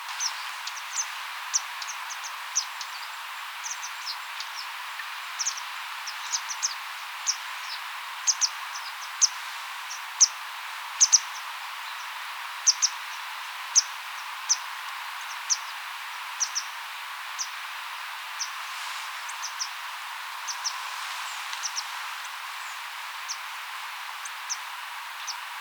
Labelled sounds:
Grey Wagtail (Motacilla cinerea)
- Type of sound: call
- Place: Baikal Ringing Station, Tankhoy, Irkutsk, Russian Federation
- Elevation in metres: 440
- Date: 2018-05-18 07:50